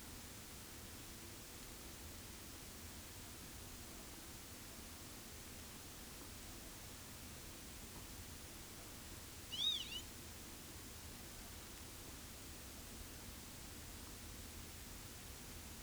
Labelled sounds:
Northern Lapwing (Vanellus vanellus)
- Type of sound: call